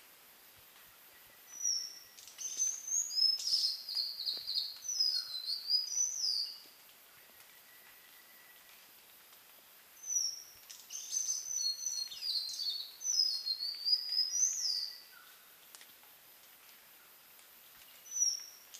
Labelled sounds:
White-gorgeted Flycatcher (Anthipes monileger)
- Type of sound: song
- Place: Phú Lộc, Thừa Thiên Huế, Vietnam
- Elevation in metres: 1300
- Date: 2023-02-24 06:30
- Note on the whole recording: ID not sure... To be confirmed